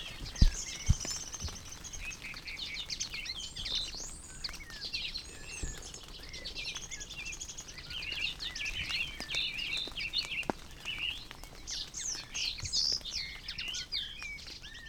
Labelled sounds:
Common Linnet (Linaria cannabina)
- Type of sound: song